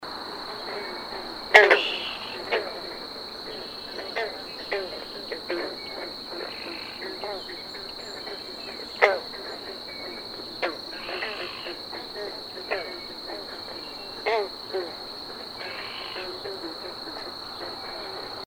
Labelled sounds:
Virginia Rail (Rallus limicola)
- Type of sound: one part churr
- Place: Huntingdon Valley, PA, United States
- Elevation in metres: 50
- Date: 2017-07-16 06:30
- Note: same bird as XC380285